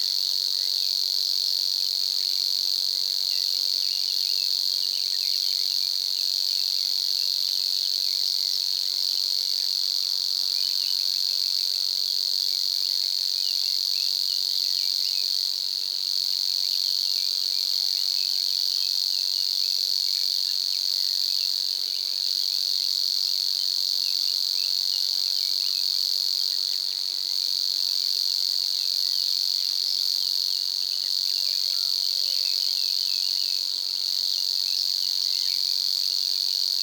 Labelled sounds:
Savi's Warbler (Locustella luscinioides)